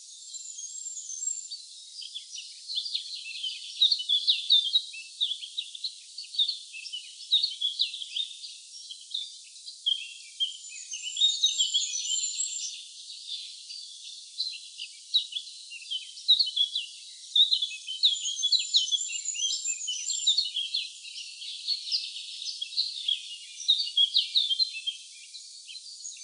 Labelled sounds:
Goldcrest (Regulus regulus)
- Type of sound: song